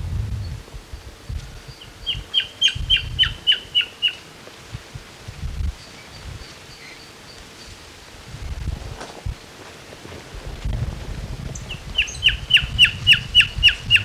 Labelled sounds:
Rufous-breasted Antpitta (Grallaricula leymebambae)
- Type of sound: song